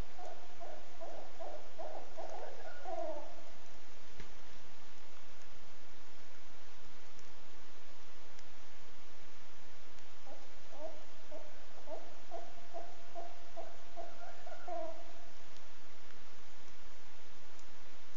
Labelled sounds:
Barred Owl (Strix varia)